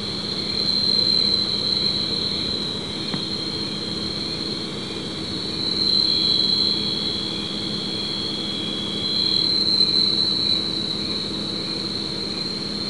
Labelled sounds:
Cinnamon Screech Owl (Megascops petersoni)
- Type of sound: song